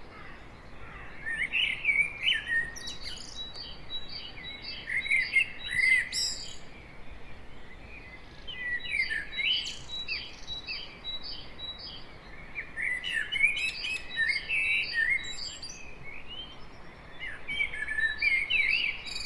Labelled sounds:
Common Blackbird (Turdus merula)
- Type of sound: song